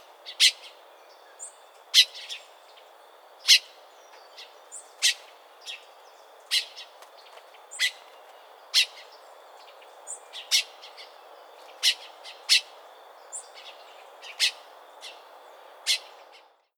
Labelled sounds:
Flame-rumped Tanager (Ramphocelus flammigerus)
- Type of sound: call
- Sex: female
- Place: Santuario de Flora y Fauna Otún-Quimbaya, Pereira, Risaralda, Colombia
- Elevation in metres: 1700
- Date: 2018-11-13 17:30
- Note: same ind. as XC442587